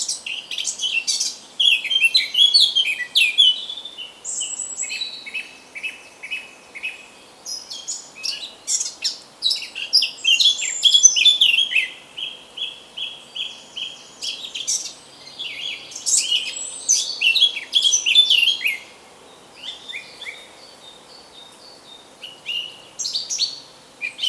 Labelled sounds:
Eurasian Blackcap (Sylvia atricapilla)
- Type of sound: song